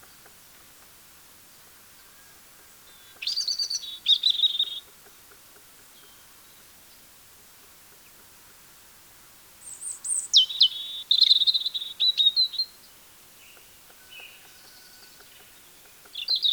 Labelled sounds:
European Robin (Erithacus rubecula)
- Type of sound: song
- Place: Mézières-lez-Cléry, Loiret, Centre, France
- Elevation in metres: 100
- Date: 2012-03-11 09:00